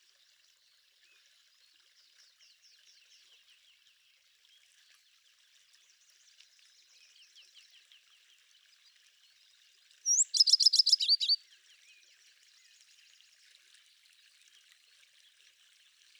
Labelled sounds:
Oaxaca Sparrow (Aimophila notosticta)
- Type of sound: song